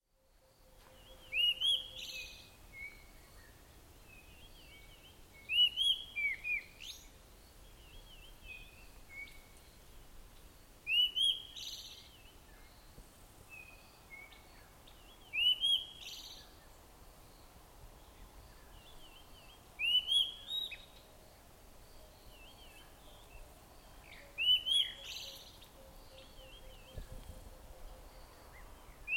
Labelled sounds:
Kurrichane Thrush (Turdus libonyana)
- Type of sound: song
- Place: Bushbuckridge (near Sabie Park), Ehlanzeni, Mpumalanga, South Africa
- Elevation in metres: 320
- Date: 2017-03-28 08:00
- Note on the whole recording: Singing from tall tree on edge of track